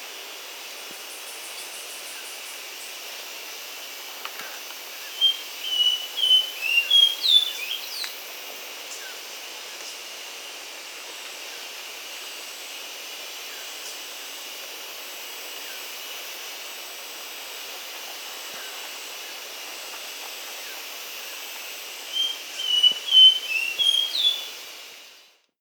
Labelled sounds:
Blue-black Grosbeak (Cyanoloxia cyanoides)
- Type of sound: song